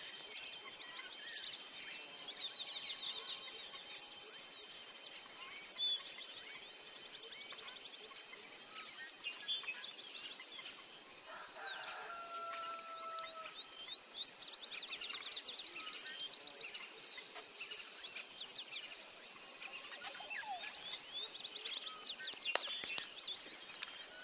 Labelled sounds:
Red-winged Blackbird (Agelaius phoeniceus)
- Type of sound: call